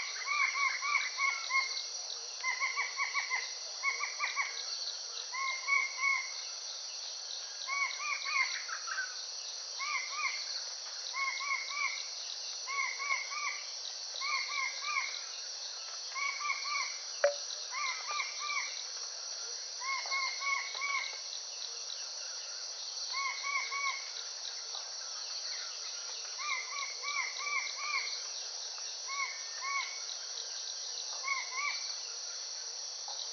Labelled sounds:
Western Nicator (Nicator chloris)
- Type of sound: call